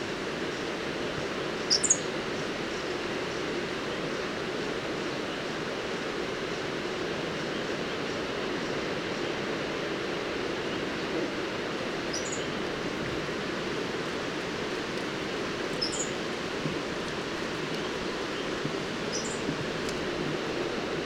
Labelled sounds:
Gansu Leaf Warbler (Phylloscopus kansuensis)
- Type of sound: call